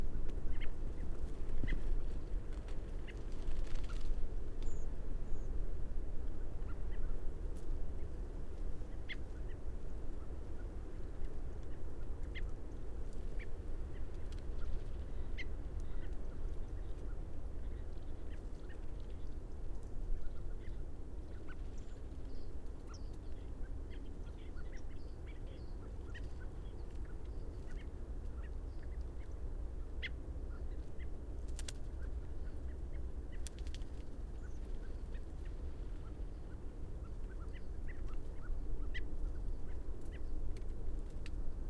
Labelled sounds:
Redwing (Turdus iliacus)
- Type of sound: call, flight call
- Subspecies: iliacus
- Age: adult
- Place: Ryedale District, (near West Lutton)North Yorkshire, England, United Kingdom
- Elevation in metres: 100
- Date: 2020-01-07 08:50
- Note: Redwing call ... parabolic ... not filtered ... background noise